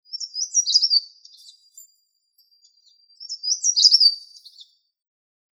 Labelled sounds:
Chestnut-headed Tesia (Cettia castaneocoronata)
- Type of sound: song
- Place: Jinfoshan, Chongqing, China
- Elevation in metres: 2100
- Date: 2019-07-15 09:59